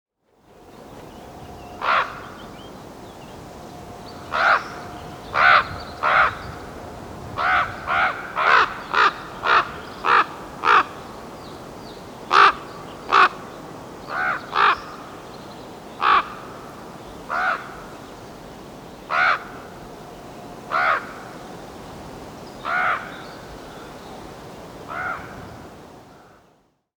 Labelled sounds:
Northern Raven (Corvus corax)
- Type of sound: alarm call, flight call
- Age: adult, juvenile
- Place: Voldi, Tartu, Jõgeva maakond, Estonia
- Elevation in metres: 50
- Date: 2021-06-03 13:00